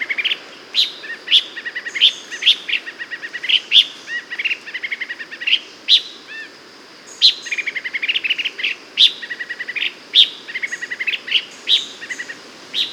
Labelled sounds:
Abbott's Babbler (Malacocincla abbotti)
- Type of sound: alarm call